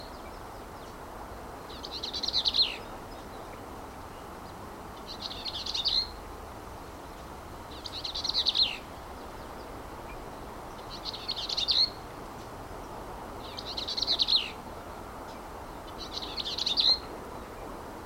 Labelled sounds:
Bell's Vireo (Vireo bellii)
- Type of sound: song
- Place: San Diego, San Diego County, California, United States
- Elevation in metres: 100
- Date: 2016-04-02 13:00